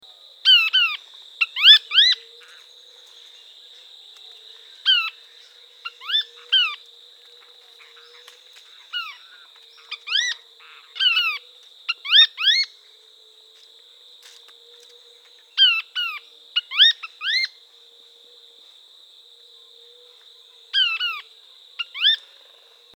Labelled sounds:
Plain-crowned Spinetail (Synallaxis gujanensis)
- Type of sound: call
- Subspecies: undescribed
- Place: Quebrada Upaquihua (Tarapoto) San Martin, Peru
- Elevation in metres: 600
- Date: 2009-12-31 07:30